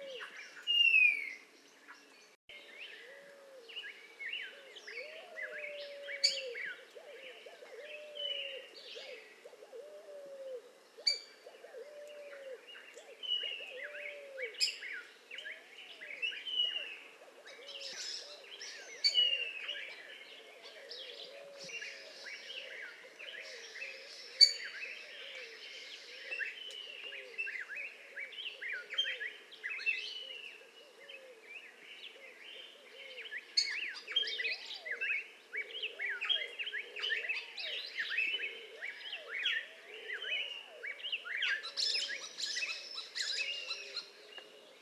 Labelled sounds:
Red-billed Pigeon (Patagioenas flavirostris)
- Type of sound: song